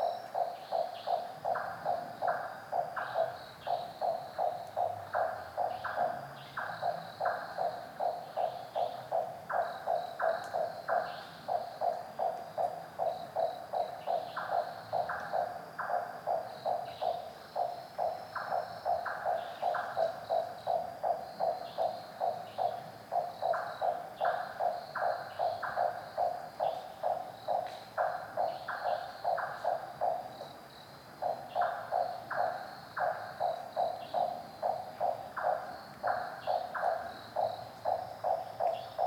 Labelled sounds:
Large-tailed Nightjar (Caprimulgus macrurus)
- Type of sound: song